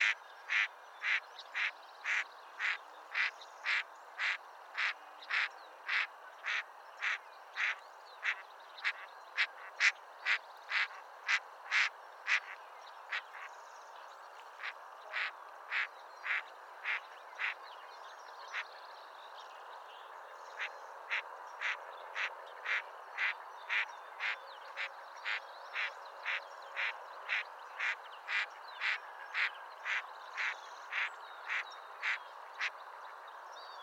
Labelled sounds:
Mexican Duck (Anas diazi)
- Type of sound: call
- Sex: female
- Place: Parque Estatal Sierra Morelos, Toluca de Lerdo, Toluca, Estado de México, Mexico
- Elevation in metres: 2700
- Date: 2022-07-12 08:19